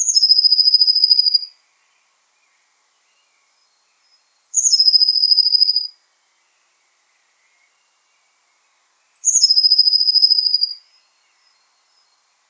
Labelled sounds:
Eurasian Blue Tit (Cyanistes caeruleus)
- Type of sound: song